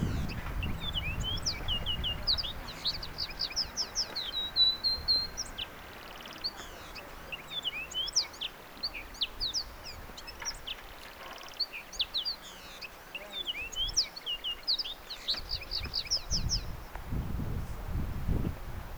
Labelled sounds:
Atlantic Canary (Serinus canaria)
- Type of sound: song
- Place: Ponta do Pargo, Madeira, Portugal
- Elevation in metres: 280
- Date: 2022-02-15 16:26